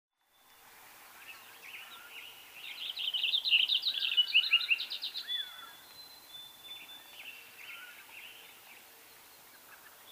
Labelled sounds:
Cassin's Finch (Haemorhous cassinii)
- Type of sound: call, song
- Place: Mono Lake, south end, California, United States
- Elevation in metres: 2000
- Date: 2013-05-15 08:48